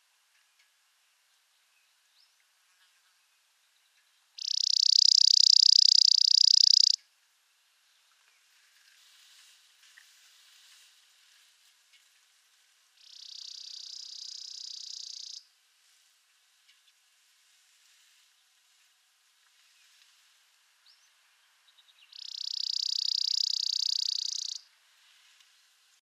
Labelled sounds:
Chipping Sparrow (Spizella passerina)
- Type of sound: song